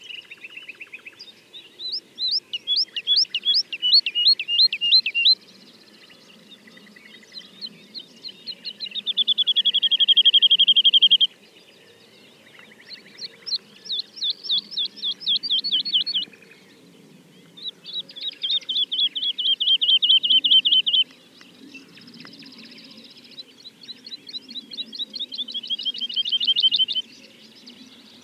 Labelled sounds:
Woodlark (Lullula arborea)
- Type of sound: song
- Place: Moisson, Yvelines, Île-de-France, France
- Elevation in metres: 30
- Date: 2018-05-01 08:00